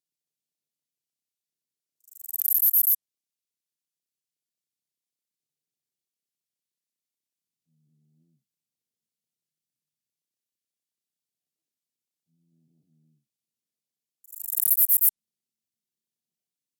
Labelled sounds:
Rambur's Saddle Bush-cricket (Callicrania ramburii)
- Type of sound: calling song
- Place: (Pyrénées Atlantiques) Laruns, NW of Lac de Fabrèges, Artouste, 8-VIII-2020 – loc 3, France
- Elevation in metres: 1176
- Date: 2020-08-12 04:03